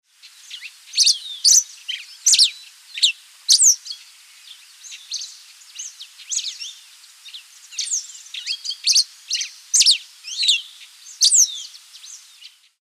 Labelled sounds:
Black-and-chestnut Warbling Finch (Poospiza whitii)
- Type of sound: song
- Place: Las Juntas, Catamarca, Argentina
- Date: 2003-02-26
- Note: Sometimes considered a full species: 'Black-and-chestnut Warbling-Finch' From Birds Sounds of Southern South America by Lopez-Lanus (2008)